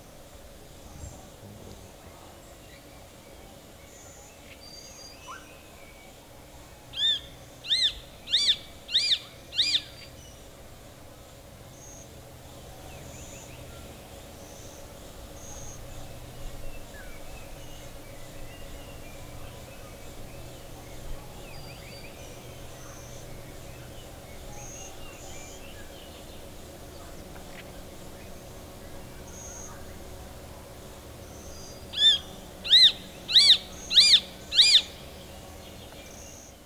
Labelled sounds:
Roadside Hawk (Rupornis magnirostris)
- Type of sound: song